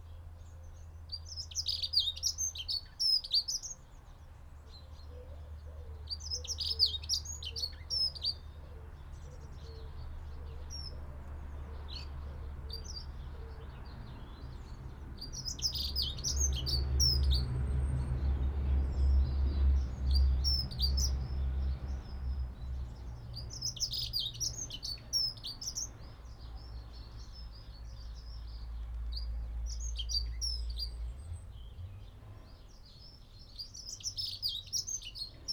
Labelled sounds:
Dunnock (Prunella modularis)
- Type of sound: song